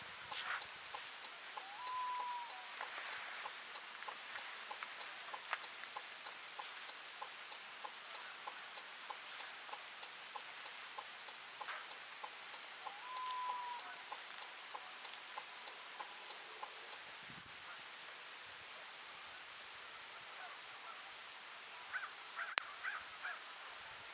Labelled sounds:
Common Loon (Gavia immer)
- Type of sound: call, winter call
- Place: Glade Reservoir, Masonville, Larimer County, Colorado, United States
- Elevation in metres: 1600
- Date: 2017-01-02 15:00